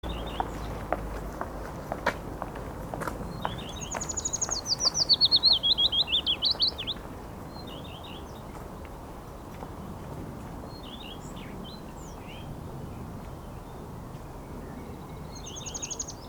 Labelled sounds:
Willow Warbler (Phylloscopus trochilus)
- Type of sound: song
- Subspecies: acredula
- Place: Viktoriya, gorod Cheboksary, Chuvashia, Russian Federation
- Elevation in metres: 120
- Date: 2018-05-13 09:00